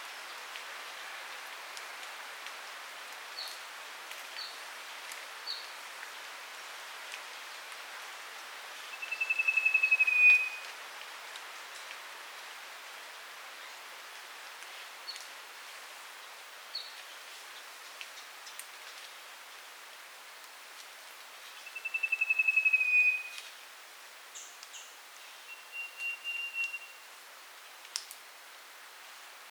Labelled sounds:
Papuan Treecreeper (Cormobates placens)
- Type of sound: song
- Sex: male
- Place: Syoubri, Arfak Mountains, Indonesia
- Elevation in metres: 1600
- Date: 2018-11-19 15:59